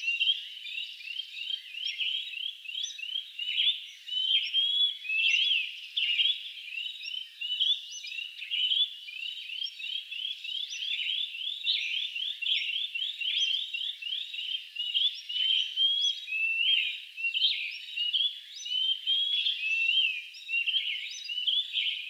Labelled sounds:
Greater Pewee (Contopus pertinax)
- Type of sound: dawn song